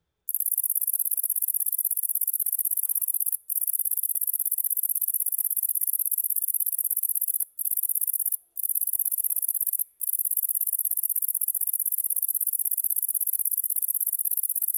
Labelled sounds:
Great Green Bush-cricket (Tettigonia viridissima)
- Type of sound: calling song
- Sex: male
- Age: adult
- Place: Sardinia, Nuoro, Lago Alto del Flumendosa, Italy
- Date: 1999-08-18 22:00
- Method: studio recording
- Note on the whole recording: Calling song, 28-31°C, L: longispina BO; R: viridissima CO